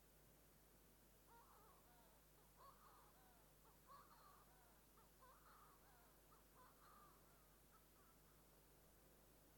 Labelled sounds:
Manx Shearwater (Puffinus puffinus)
- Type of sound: nocturnal flight call
- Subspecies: puffinus
- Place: Kinloch, Isle of Rum, Scotland, United Kingdom
- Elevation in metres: 10
- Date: 2021-04-11 00:39